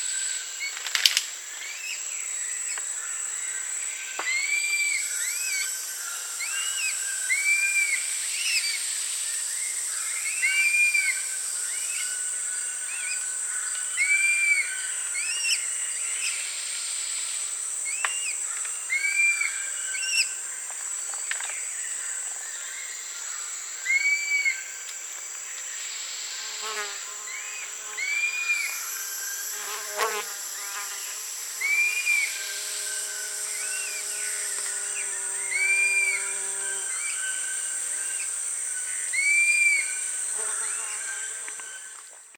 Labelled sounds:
Dusky-capped Flycatcher (Myiarchus tuberculifer)
- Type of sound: call